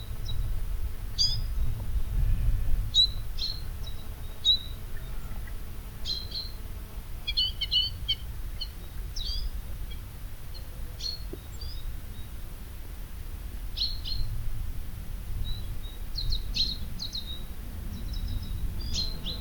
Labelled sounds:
Citril Finch (Carduelis citrinella)
- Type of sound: call
- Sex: male
- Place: Margone, Provincia di Trento, Trentino-Alto Adige, Italy
- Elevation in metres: 950
- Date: 2022-01-23 12:30